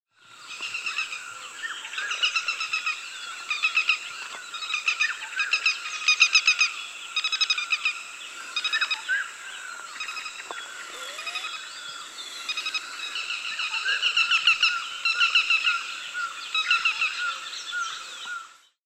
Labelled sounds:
Greater Flameback (Chrysocolaptes guttacristatus)
- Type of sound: call
- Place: Sattal, Nainital, Uttarakhand, India
- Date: 2019-04-13 17:00
- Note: Either this species or Himalayan Flameback